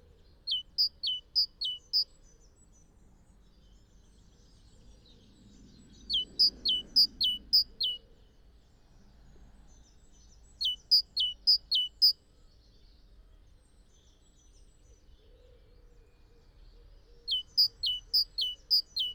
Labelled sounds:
Great Tit (Parus major)